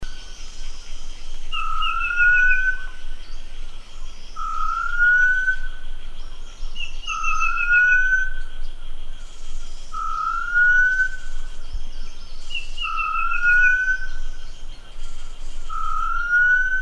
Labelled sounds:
Chestnut-breasted Partridge (Arborophila mandellii)
- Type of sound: call
- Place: Eaglenest Wildlife Sanctuary, Arunachal Pradesh, India
- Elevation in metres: 1700
- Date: 2011-04-21 10:30